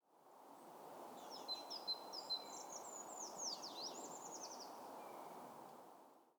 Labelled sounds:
Eurasian Treecreeper (Certhia familiaris)
- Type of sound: song
- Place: Bludesch (near Thüringen), Bludenz District, Vorarlberg, Austria
- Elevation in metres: 500
- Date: 2022-02-27 10:30